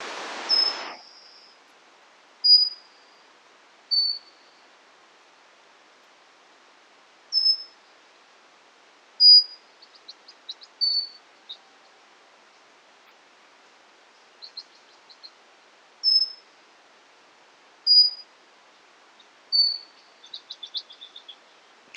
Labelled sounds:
Pygmy Cupwing (Pnoepyga pusilla)
- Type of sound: song
- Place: Chengdu Dujiangyan, China
- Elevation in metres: 650
- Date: 2023-11-14 17:00